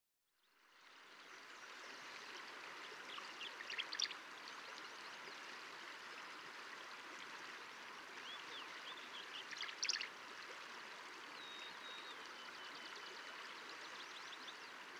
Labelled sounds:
Tree Swallow (Tachycineta bicolor)
- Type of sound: call, song
- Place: Teller road, Nome, Alaska, United States
- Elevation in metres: 10
- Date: 2016-06-01 08:00